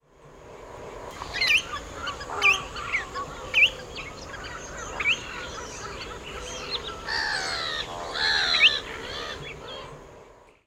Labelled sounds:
Spotted Redshank (Tringa erythropus)
- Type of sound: flight call
- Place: Volano Chiesa (near Volano), Provincia di Ferrara, Emilia-Romagna, Italy
- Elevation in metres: 0
- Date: 2020-06-29 08:36